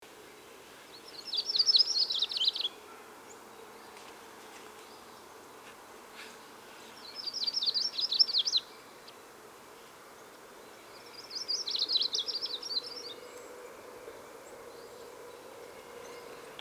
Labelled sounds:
Myrtle Warbler (Setophaga coronata)
- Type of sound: call, song
- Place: Lake Bemidji State Park, Beltrami, Minnesota, United States
- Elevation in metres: 420
- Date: 2013-05-06 6:19
- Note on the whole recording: Song from a bird 10m up in populus canopy. Possibly plastic song? Seems a bit undeveloped